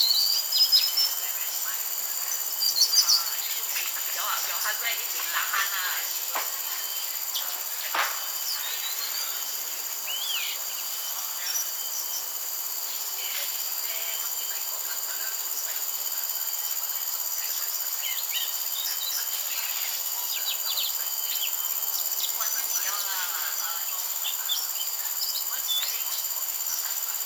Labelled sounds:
Brown-streaked Flycatcher (Muscicapa williamsoni)
- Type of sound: subsong